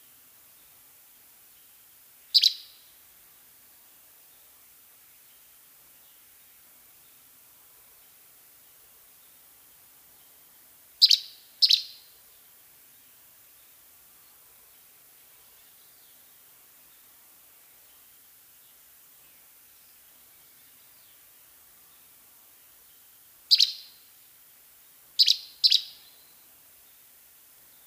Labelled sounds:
American Grey Flycatcher (Empidonax wrightii)
- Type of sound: song